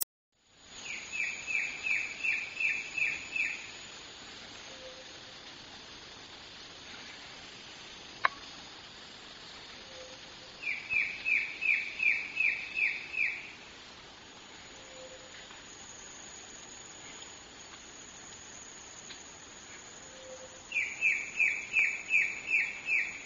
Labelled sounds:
Black-headed Antbird (Percnostola rufifrons)
- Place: Brownsberg, Suriname
- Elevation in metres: 500
- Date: 2006-03-01 07:00